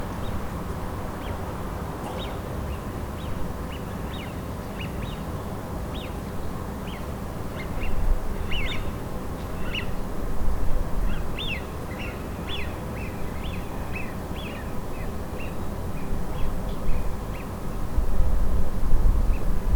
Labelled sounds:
Eurasian Wigeon (Mareca penelope)
- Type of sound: flight call
- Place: Amersfoort, Amersfoort, Utrecht, Netherlands
- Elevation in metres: 10
- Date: 2019-03-09 20:10